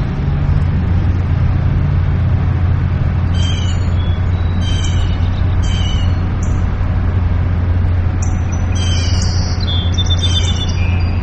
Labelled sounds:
Song Sparrow (Melospiza melodia)
- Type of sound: song